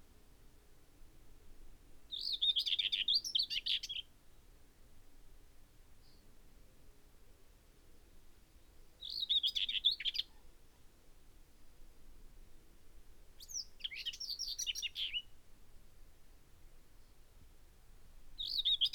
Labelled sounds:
Common Whitethroat (Curruca communis)
- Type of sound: song